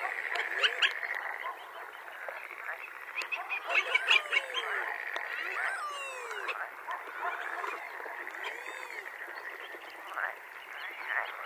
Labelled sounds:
Common Pochard (Aythya ferina)